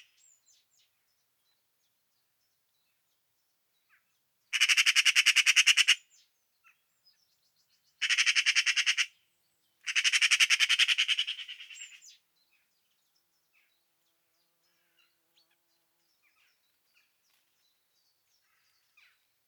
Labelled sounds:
Eurasian Magpie (Pica pica)
- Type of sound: call